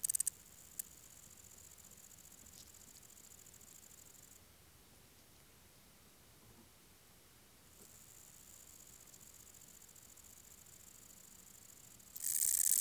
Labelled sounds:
Long-winged Conehead (Conocephalus fuscus)